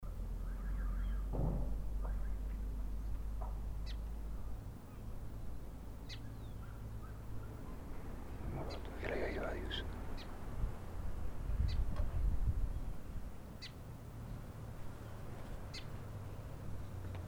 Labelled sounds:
Greyish Baywing (Agelaioides badius)
- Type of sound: alarm call
- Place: Yavi, Jujuy, Argentina
- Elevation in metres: 3500
- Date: 2012-02-14 18:00